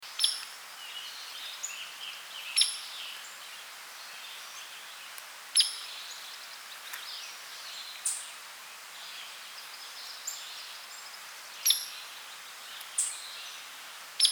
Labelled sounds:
Hairy Woodpecker (Leuconotopicus villosus)
- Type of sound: call
- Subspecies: villosus
- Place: Bee Tree Preserve, Baltimore County, Maryland, United States
- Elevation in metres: 200
- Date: 2016-06-01 08:34